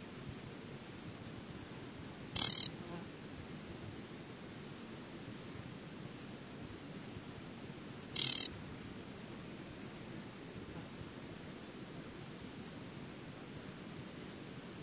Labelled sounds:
Aquatic Warbler (Acrocephalus paludicola)
- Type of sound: song